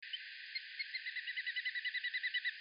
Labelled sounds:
Little Grebe (Tachybaptus ruficollis)
- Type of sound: flight call
- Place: Lommel, Limburg, Vlaams Gewest, Belgium
- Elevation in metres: 50
- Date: 2017-03-22 02:00
- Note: Nachtopname telpost Kristallijn Maatheide